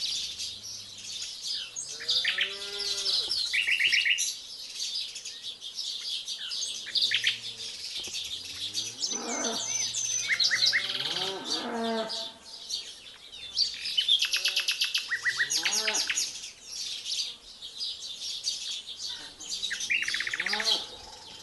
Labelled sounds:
House Sparrow (Passer domesticus)